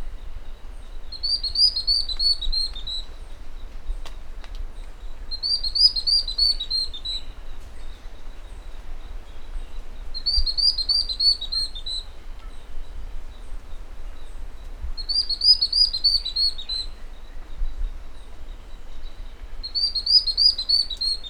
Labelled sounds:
White-bibbed Antbird (Myrmoderus loricatus)
- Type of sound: song